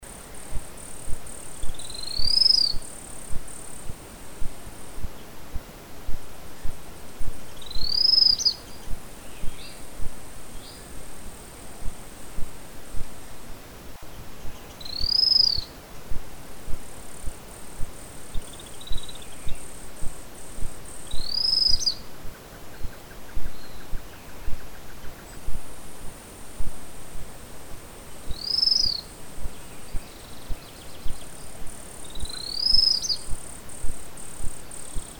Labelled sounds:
Plain Inezia (Inezia inornata)
- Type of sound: song
- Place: Establecimiento Los Picazos, Tres Marias, Formosa, Argentina
- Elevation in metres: 60
- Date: 2013-10-05 11:00